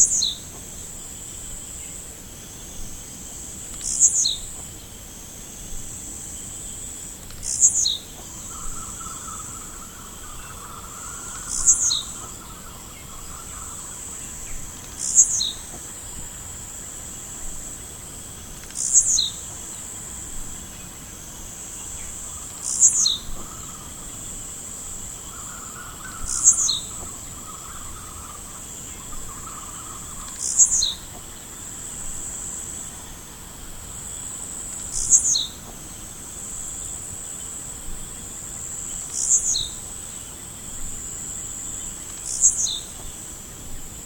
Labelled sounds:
Blue-black Grassquit (Volatinia jacarina)